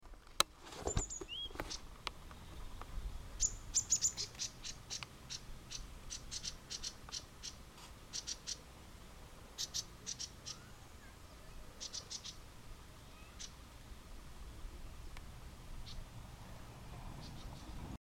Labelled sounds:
Green-backed Tit (Parus monticolus)
- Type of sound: song
- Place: Mukteshwar, India
- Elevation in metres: 2200
- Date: 2011-12-24 09:00